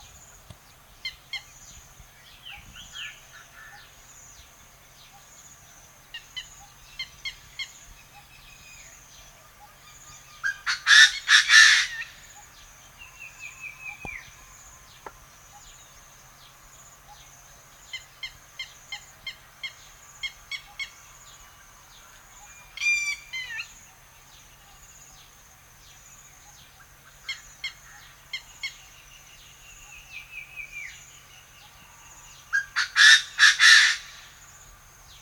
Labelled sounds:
Chinese Francolin (Francolinus pintadeanus)
- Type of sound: song